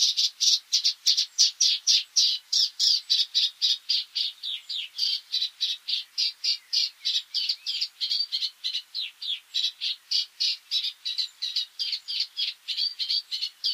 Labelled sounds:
Eurasian Reed Warbler (Acrocephalus scirpaceus)
- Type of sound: song